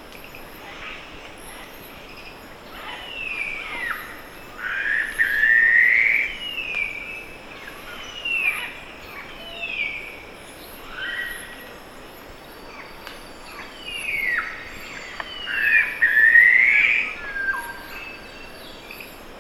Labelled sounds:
Black-faced Pitta (Pitta anerythra)
- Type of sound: song